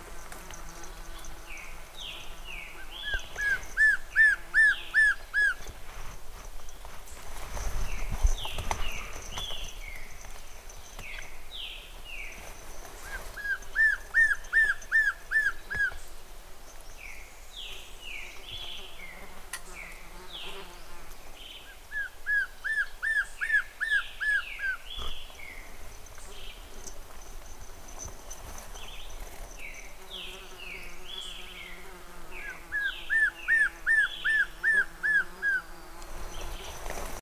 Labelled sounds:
White-bearded Antshrike (Biatas nigropectus)